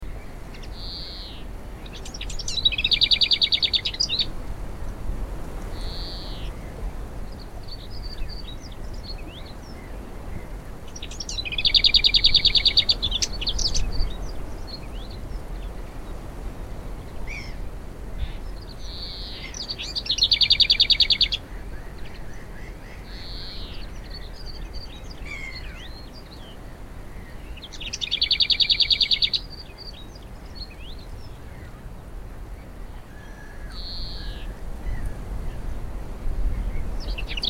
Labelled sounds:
Lesser Whitethroat (Curruca curruca)
- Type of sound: song
- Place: Pagham Harbour, nr Church Norton, West Sussex, England, United Kingdom
- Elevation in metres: 10
- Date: 2021-05-21 09:50